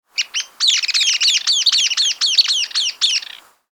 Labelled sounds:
Black-crested Tit-Tyrant (Anairetes nigrocristatus)
- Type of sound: call, song
- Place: Huascaran NP, E side Abra Portachuelo, Ancash dept., Peru
- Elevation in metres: 4200
- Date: 2016-12-04